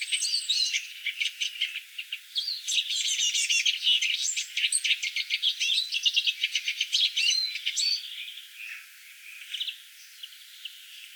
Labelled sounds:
Eurasian Siskin (Spinus spinus)
- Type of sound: song